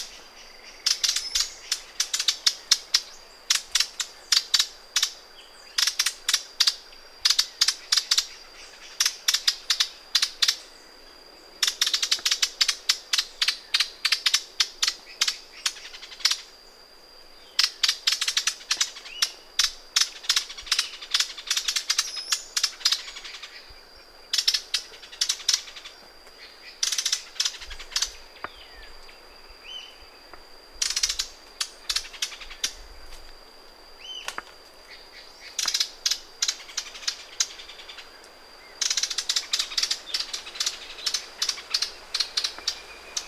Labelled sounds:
Moustached Wren (Pheugopedius genibarbis)
- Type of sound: alarme